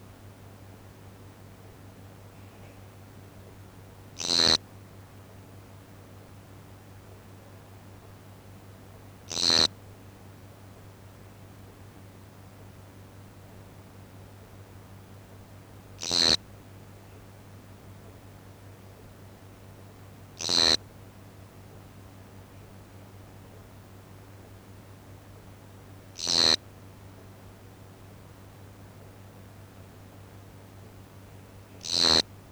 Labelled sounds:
Cyprian Stripe-headed Cricket (Modicogryllus cyprius)
- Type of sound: calling song